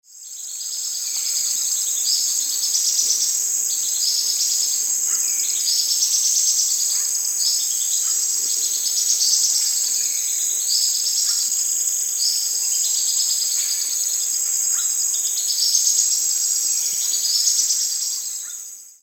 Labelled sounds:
Plain Xenops (Xenops minutus)
- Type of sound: begging call
- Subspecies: littoralis
- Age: juvenile
- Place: Esmeraldas: La Pampa near Cayapas-Mataje Ecological Reserve, Ecuador
- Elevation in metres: 5
- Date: 1999-12-15